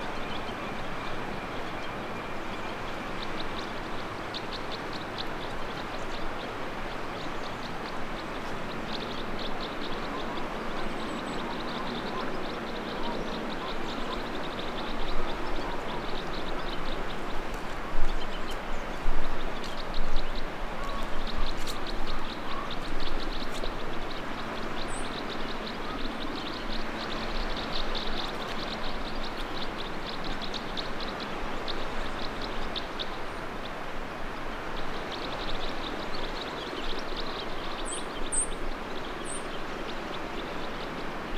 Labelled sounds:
Sooty Fox Sparrow (Passerella unalaschcensis)
- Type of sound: flight call